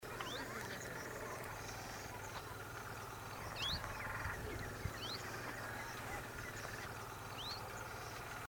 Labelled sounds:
Common Rosefinch (Carpodacus erythrinus)
- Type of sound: call
- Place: saldi pond, India
- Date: 2012-01-10